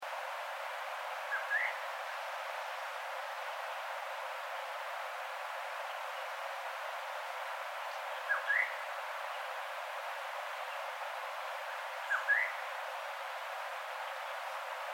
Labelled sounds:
Grey-sided Scimitar Babbler (Erythrogenys swinhoei)
- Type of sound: song
- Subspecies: swinhoei
- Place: Shimentai, Yingde, Qingyuan Shi, Guangdong Sheng, China
- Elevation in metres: 190
- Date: 2016-02-28 09:00